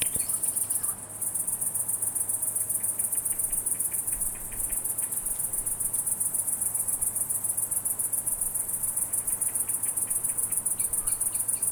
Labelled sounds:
Great Green Bush-cricket (Tettigonia viridissima)
- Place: Bratislava, Bratislava IV, Bratislava Region, Slovakia
- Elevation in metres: 140
- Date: 2023-06-28 21:00
- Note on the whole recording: more individuals in tree crowns, recorded from the bridge, calm night, no wind, high-passed